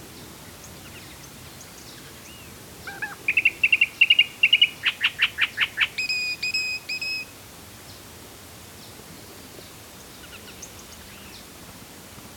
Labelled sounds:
Patagonian Mockingbird (Mimus patagonicus)
- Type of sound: song